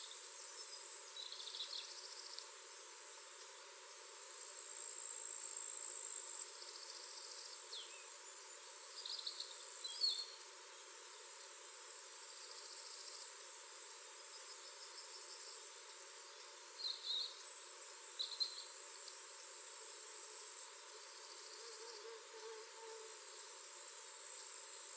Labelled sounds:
European Robin (Erithacus rubecula)
- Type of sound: song